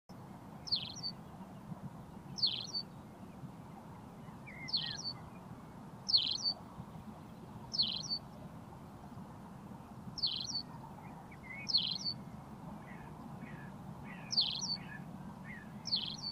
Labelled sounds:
Tawny Pipit (Anthus campestris)
- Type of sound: song
- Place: Oder-Spree (near Spreenhagen), Brandenburg, Germany
- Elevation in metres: 40
- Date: 2016-07-03 06:45